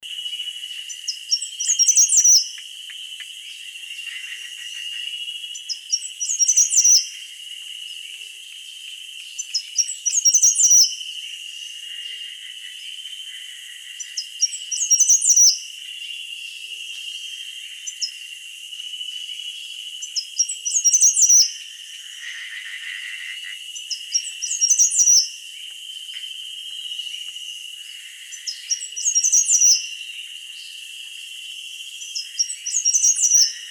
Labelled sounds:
White-lored Warbler (Myiothlypis conspicillata)
- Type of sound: song
- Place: El Dorado lodge, Cumbre trail, Santa Marta, Magdalena, Colombia
- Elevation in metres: 2000
- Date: 2019-05-31 05:20